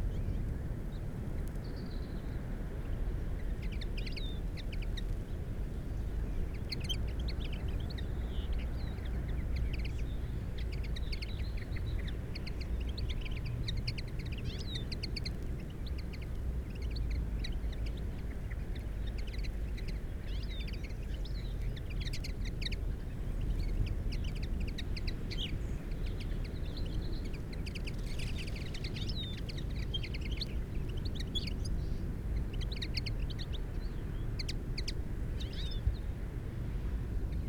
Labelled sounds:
European Goldfinch (Carduelis carduelis)